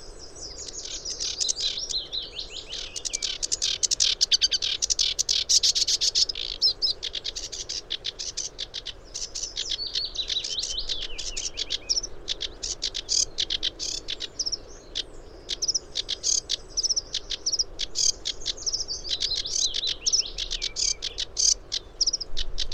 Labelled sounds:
Sedge Warbler (Acrocephalus schoenobaenus)
- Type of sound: song